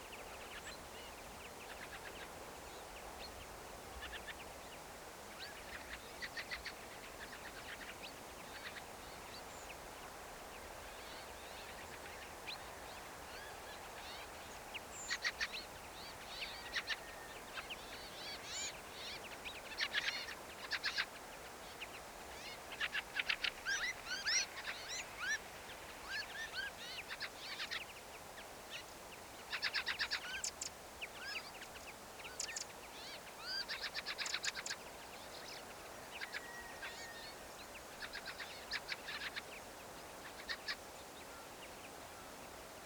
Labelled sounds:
Fieldfare (Turdus pilaris)
- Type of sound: flight call
- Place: Armorique Natural Regional Park (near Ouessant), Finistère, Bretagne, France
- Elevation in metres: 30
- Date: 2021-11-11 08:00